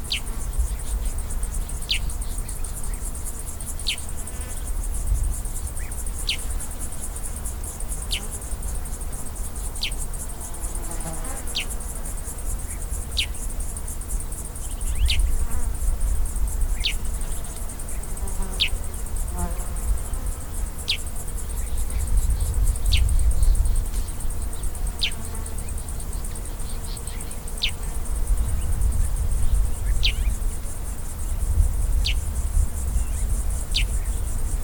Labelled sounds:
Yellow-throated Sparrow (Gymnoris xanthocollis)